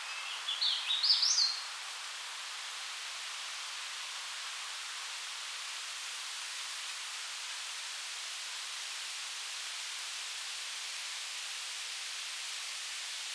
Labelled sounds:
Hooded Warbler (Setophaga citrina)